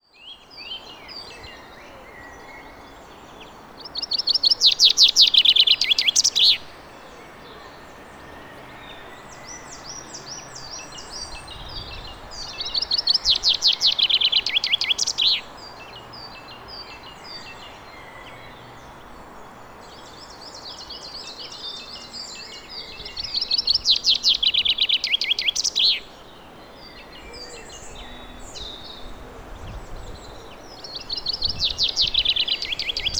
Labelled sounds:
Common Chaffinch (Fringilla coelebs)
- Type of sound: call, song
- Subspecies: gengleri
- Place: Crematorium (near Bawsey), Norfolk, England, United Kingdom
- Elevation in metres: 10
- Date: 2024-03-31 10:00